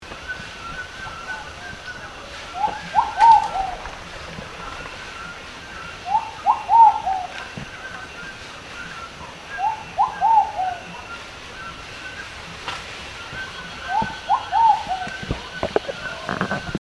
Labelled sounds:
Ruddy Pigeon (Patagioenas subvinacea)
- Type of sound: song
- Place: Alta Floresta, Mato Grosso, Brazil
- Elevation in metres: 240
- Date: 2018-08-15 09:00
- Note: About 40ft away on small forested island in Rio Teles Pires